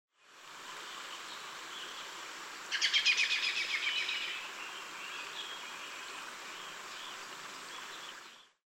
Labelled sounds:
Tickell's Thrush (Turdus unicolor)
- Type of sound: call
- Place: Sattal, Nainital, Uttarakhand, India
- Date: 2019-04-13 17:30